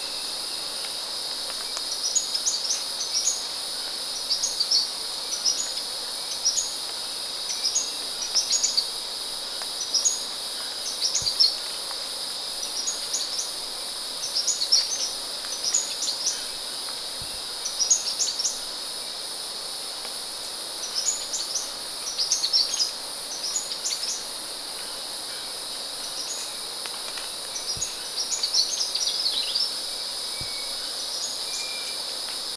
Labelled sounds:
Island Leaf Warbler (Phylloscopus poliocephalus)
- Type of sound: call